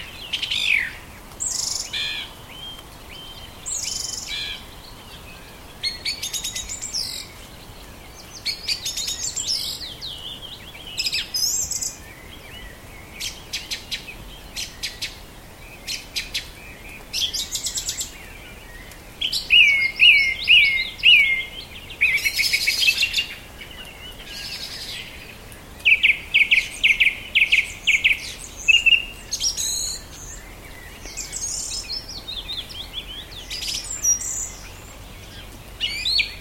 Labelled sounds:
Song Thrush (Turdus philomelos)
- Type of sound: song